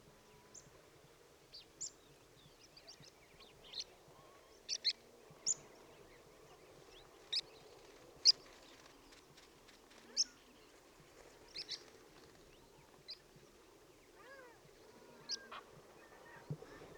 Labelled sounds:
Water Pipit (Anthus spinoletta)
- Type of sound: flight call
- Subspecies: blakistoni
- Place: Durgun, Khovd, Mongolia
- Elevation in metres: 1200
- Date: 2022-09-03 09:00